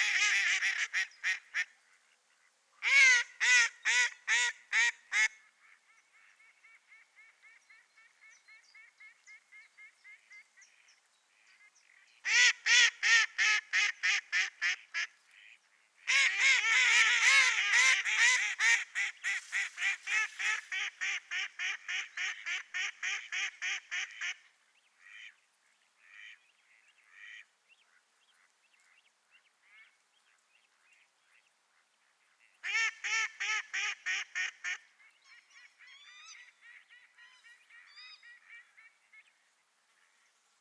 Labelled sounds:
Mallard (Anas platyrhynchos)
- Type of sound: mâle ayant perdu sa femelle